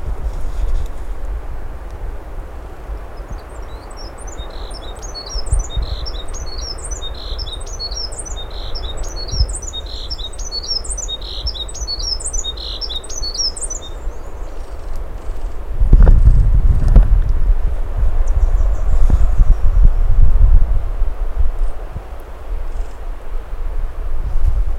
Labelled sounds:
Timberline Wren (Thryorchilus browni)
- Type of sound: song